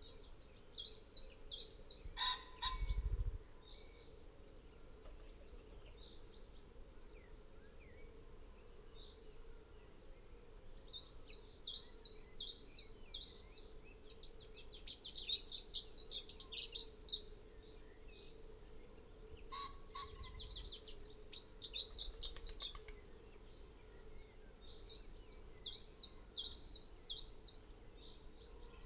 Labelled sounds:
Common Chiffchaff (Phylloscopus collybita)
- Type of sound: song